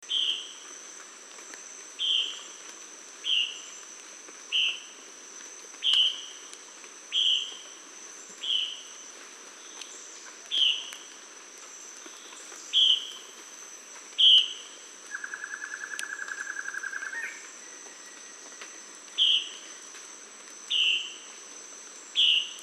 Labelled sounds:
White-breasted Wood Wren (Henicorhina leucosticta)
- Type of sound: alarm call
- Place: La Selva, Sarapiqui, Heredia, Costa Rica
- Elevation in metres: 70
- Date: 1997-11-29 09:00